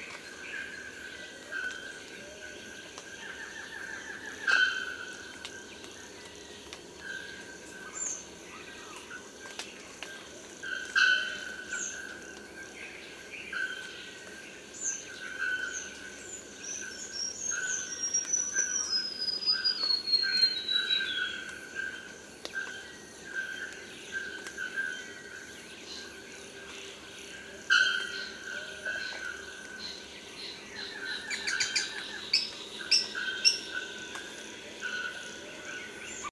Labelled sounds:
Brown-breasted Bamboo Tyrant (Hemitriccus obsoletus)
- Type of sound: song